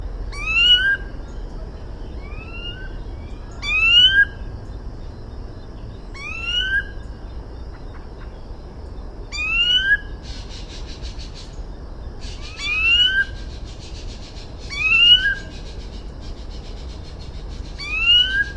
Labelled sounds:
Clay-colored Thrush (Turdus grayi)
- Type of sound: alarm call
- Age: juvenile
- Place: Camino al Parque la Estanzuela, Mexico
- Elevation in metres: 650
- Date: 2017-07-24 07:30
- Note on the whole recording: wildtronics mono amplified TAscam DR05 bird fully growth feathers, but still with spot on breast. probably from Juvenil to formative plumage